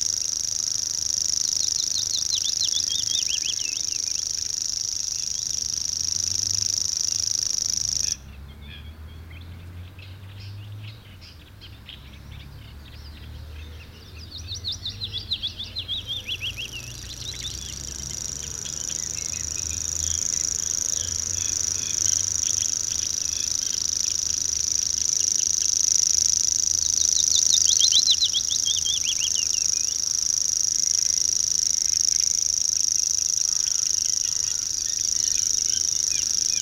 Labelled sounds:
Common Grasshopper Warbler (Locustella naevia)
- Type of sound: song